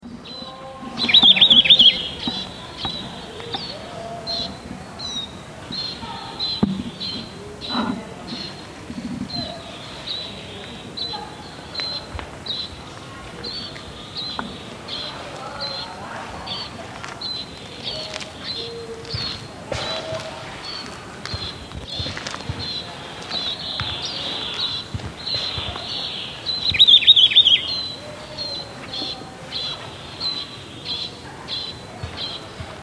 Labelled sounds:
Chin Hills Wren-Babbler (Spelaeornis oatesi)
- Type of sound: song
- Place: Mount Victoria, Myanmar
- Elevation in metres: 2800
- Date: 2015-12-19 18:30